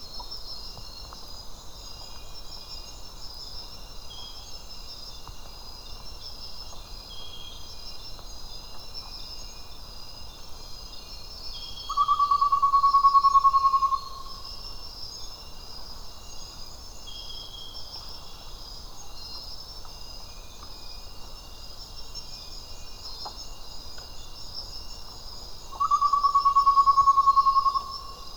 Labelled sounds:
Amazonian Pygmy Owl (Glaucidium hardyi)
- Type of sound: song